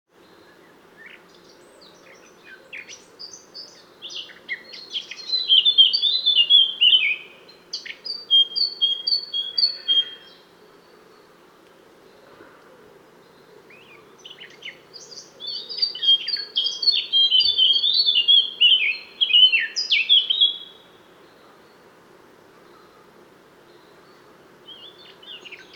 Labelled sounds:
Eurasian Blackcap (Sylvia atricapilla)
- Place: Sweden Källedalen, Fröstorp, Tibro, Västergötland, Sweden
- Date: 2010-07-05 09:45